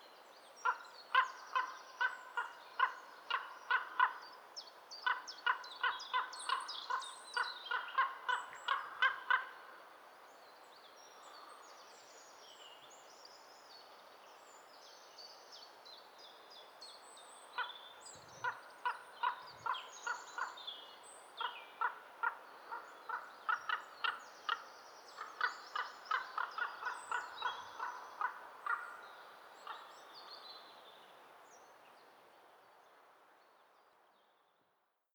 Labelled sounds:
Northern Raven (Corvus corax)
- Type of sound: alarm call